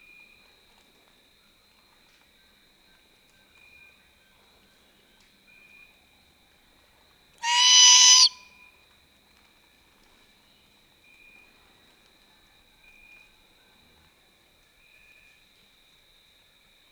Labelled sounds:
Cinereous Owl (Strix sartorii)
- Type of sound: call